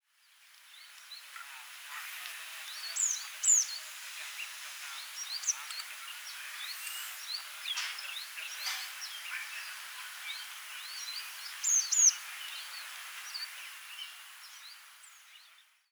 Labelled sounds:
Red-throated Pipit (Anthus cervinus)
- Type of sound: flight call
- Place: Sembawang sod fields, Singapore
- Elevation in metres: 10
- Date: 2021-03-27 09:00